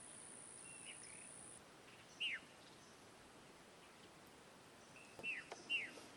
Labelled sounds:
Chopi Blackbird (Gnorimopsar chopi)
- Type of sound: call
- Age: adult
- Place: Fazenda São Miguel, Itajá, Goiás, Brazil
- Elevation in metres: 550
- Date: 2024-01-20 15:31
- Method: in the hand